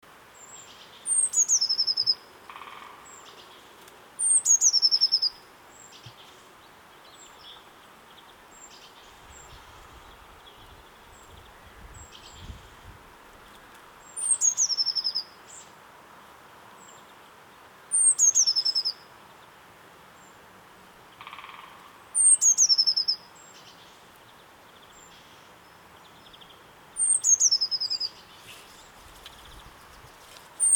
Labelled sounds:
Eurasian Blue Tit (Cyanistes caeruleus)
- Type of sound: Song
- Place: Forest Gate, Stratford, London, United Kingdom
- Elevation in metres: 10
- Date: 2010-02-06 08:30